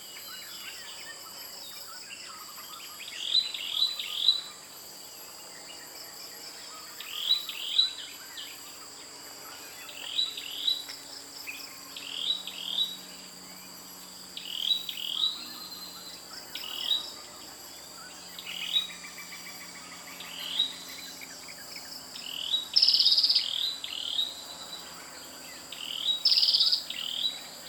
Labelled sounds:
Dark-necked Tailorbird (Orthotomus atrogularis)